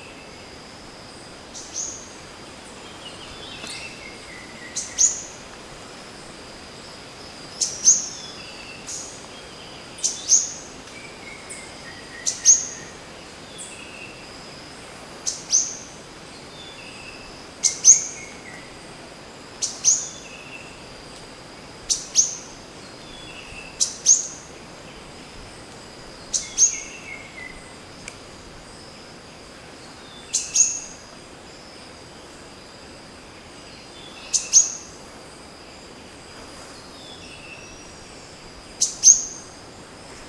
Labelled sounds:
White-winged Tanager (Piranga leucoptera)